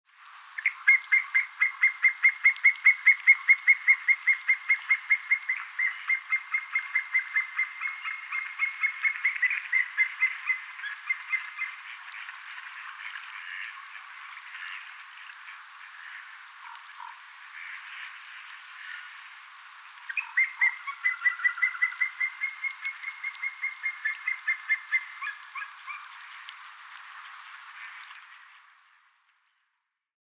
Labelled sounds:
White-tailed Eagle (Haliaeetus albicilla)
- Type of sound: song
- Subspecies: albicilla
- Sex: male
- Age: adult
- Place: Gmina Serock (near Serock), Powiat legionowski, Mazowieckie, Poland
- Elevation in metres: 110
- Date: 2021-01-29 12:00